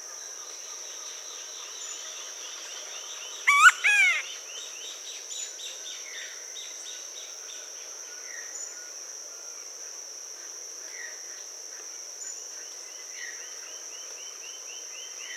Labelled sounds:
Scaly-breasted Woodpecker (Celeus grammicus)
- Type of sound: call